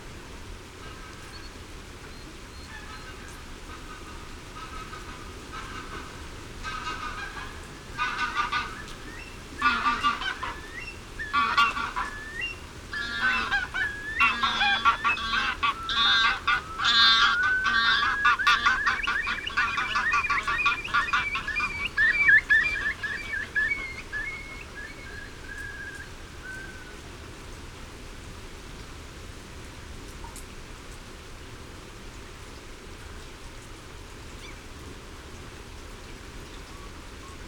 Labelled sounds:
Greylag Goose (Anser anser)
- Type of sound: call, flight call
- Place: Tobermory, Argyll and Bute, Scotland, United Kingdom
- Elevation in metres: 0
- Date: 2009-04-30
- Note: Greylag goose calls ... not filtered ... parabolic ... background noise ... wind and rain ... recorded pre-light